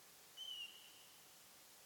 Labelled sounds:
European Golden Plover (Pluvialis apricaria)
- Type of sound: nocturnal flight call
- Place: Raizeux, Yvelines, Île-de-France, France
- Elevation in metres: 130
- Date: 2022-01-19 02:00